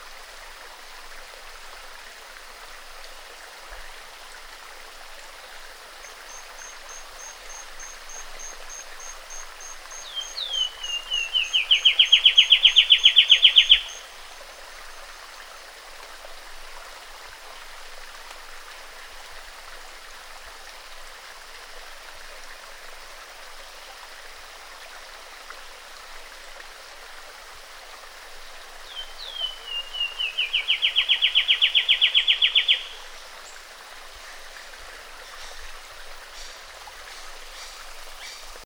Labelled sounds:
Riverbank Warbler (Myiothlypis rivularis)
- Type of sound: canto